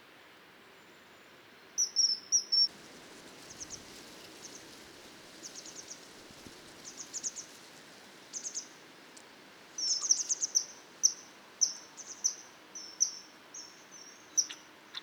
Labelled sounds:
Common Kingfisher (Alcedo atthis)